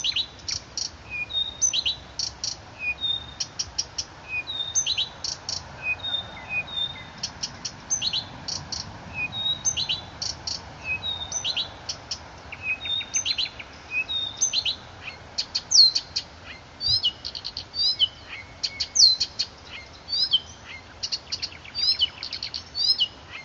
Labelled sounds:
Blyth's Reed Warbler (Acrocephalus dumetorum)
- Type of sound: song